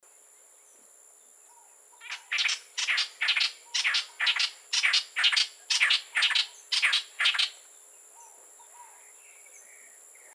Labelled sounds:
Stripe-backed Wren (Campylorhynchus nuchalis)
- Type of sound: song
- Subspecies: nuchalis
- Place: Reserva Patevaca, Finca Pastora, Arauca, Colombia
- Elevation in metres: 130
- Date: 2022-11-06 08:53